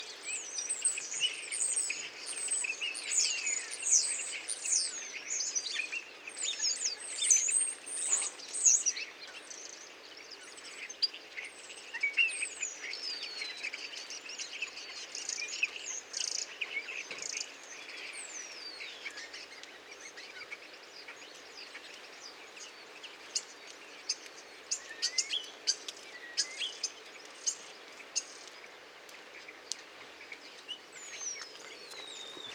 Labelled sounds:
Common Starling (Sturnus vulgaris)
- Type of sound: local mimicry, mimicry/imitation, song
- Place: Île-de-Sein, Finistère, Bretagne, France
- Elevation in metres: 0
- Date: 2020-09-08 08:00